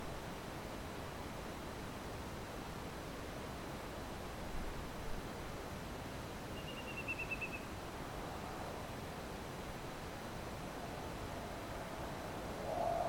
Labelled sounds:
Eurasian Whimbrel (Numenius phaeopus)
- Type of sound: nocturnal flight call
- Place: Wimborne Dorset, United Kingdom
- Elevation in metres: 20
- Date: 2021-08-17 01:30
- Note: Just a little bit unsure with this call i am hoping I have got it right with a Whimbrel cal,l can anyone confirm this and in the back I my mind I also think it could just about be a Little Grebe but have doubts on that one, a little noise reduction used, Edit Now confirmed as Whimbrel